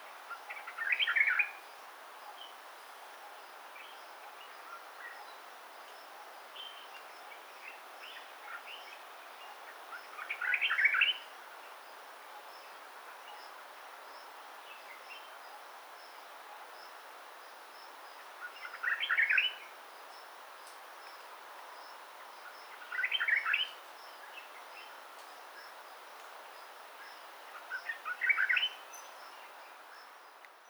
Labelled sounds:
Little Greenbul (Eurillas virens)
- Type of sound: song